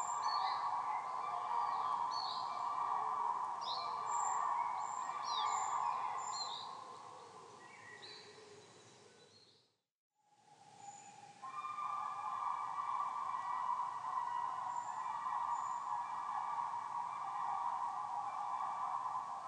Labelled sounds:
Common Crane (Grus grus)
- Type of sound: song